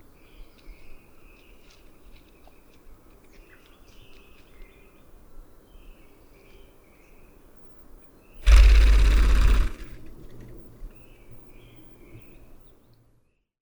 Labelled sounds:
Spruce Grouse (Canachites canadensis)
- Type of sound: drumming